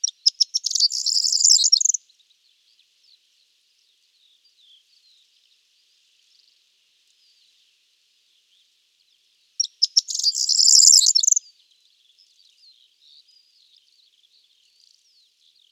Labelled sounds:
Corn Bunting (Emberiza calandra)